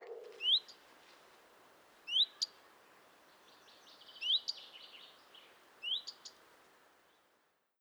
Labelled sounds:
Common Redstart (Phoenicurus phoenicurus)
- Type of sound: alarm call, call
- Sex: male
- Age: adult
- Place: Tartu, Tartu linn, Tartu maakond, Estonia
- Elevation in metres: 70
- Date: 2022-06-28 12:00